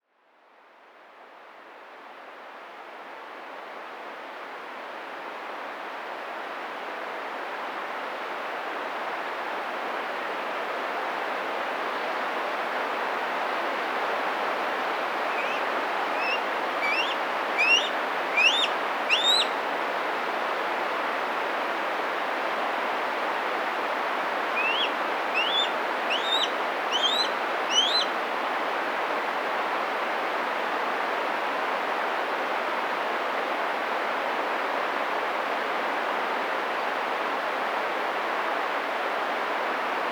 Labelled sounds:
Harris's Hawk (Parabuteo unicinctus)
- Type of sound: call, duet, maipo river
- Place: Puente Rio Colorado - San Jose de Maipo - RM - Chile, Chile
- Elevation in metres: 900
- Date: 2022-03-22 08:00